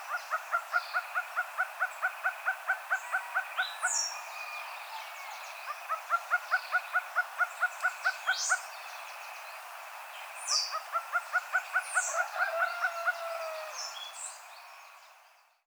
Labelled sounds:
Utcubamba Tapaculo (Scytalopus intermedius)
- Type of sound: song